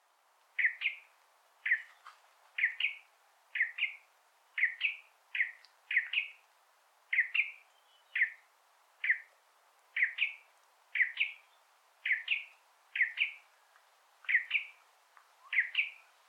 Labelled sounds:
Plain-tailed Wren (Pheugopedius euophrys)
- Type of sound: call
- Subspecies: longipes
- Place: Baeza, Quijos, Napo, Ecuador
- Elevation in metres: 2500
- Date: 2016-02-01 11:30